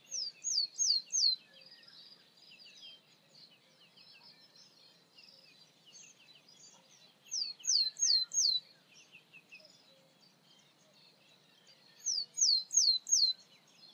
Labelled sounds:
Willow Tit (Poecile montanus)
- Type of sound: song